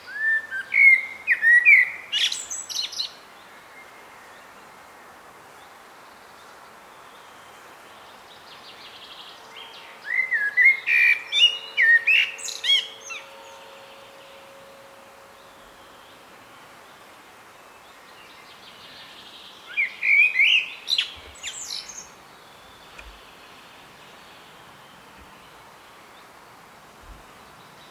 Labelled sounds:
Common Blackbird (Turdus merula)
- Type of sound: song